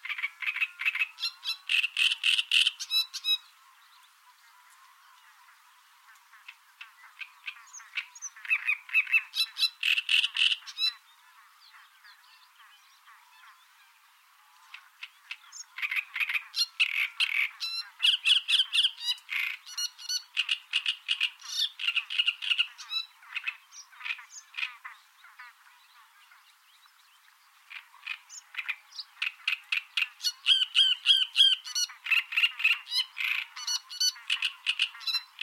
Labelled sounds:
Great Reed Warbler (Acrocephalus arundinaceus)
- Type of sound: song